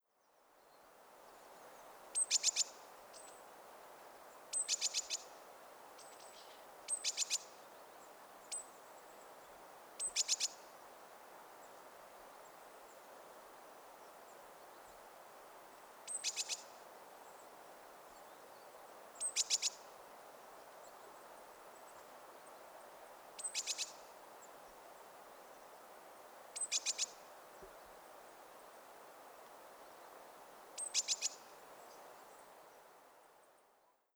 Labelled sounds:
Great Tit (Parus major)
- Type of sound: song
- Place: Sääre, Torgu vald, Saaremaa, Estonia
- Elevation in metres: 10
- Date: 2020-02-29 21:00